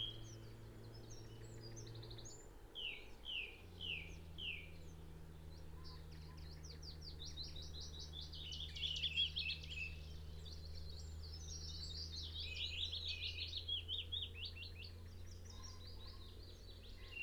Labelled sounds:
Song Thrush (Turdus philomelos)
- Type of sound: song